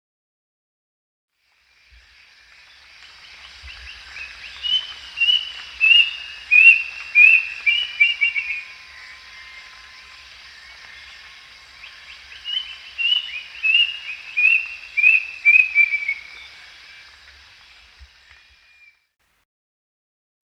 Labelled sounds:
Plaintive Cuckoo (Cacomantis merulinus)
- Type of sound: song
- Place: Danum Valley, Sabah, Borneo, Malaysia
- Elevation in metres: 240